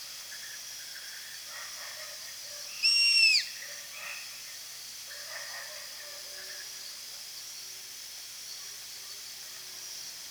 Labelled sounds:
Striped Owl (Asio clamator)
- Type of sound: song